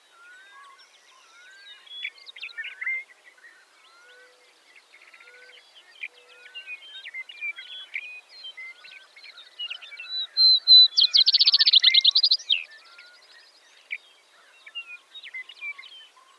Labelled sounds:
Vesper Sparrow (Pooecetes gramineus)
- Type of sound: song